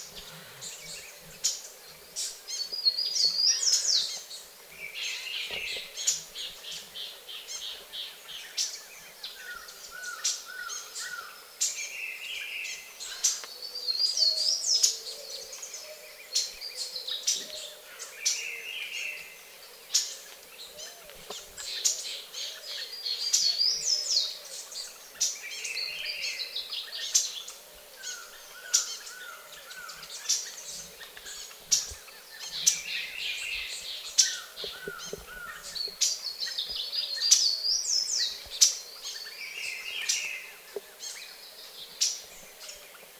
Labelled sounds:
Black-goggled Tanager (Trichothraupis melanops)
- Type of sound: call